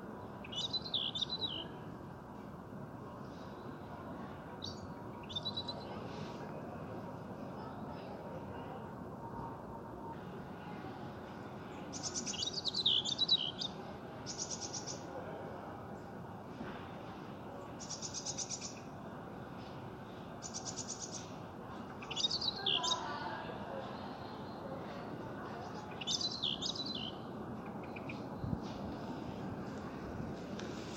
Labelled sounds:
Common Blackbird (Turdus merula)